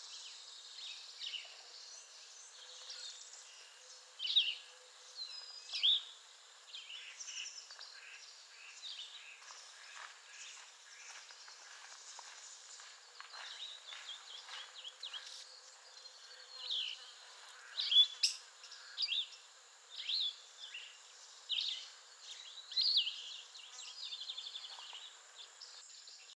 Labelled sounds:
Cassin's Vireo (Vireo cassinii)